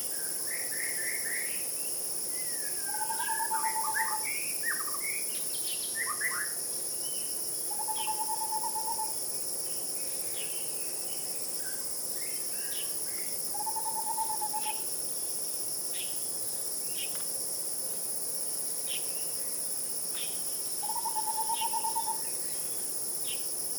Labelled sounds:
Taiwan Scimitar Babbler (Pomatorhinus musicus)